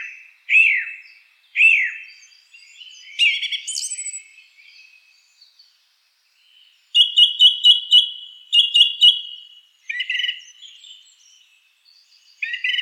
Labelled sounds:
Song Thrush (Turdus philomelos)
- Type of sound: song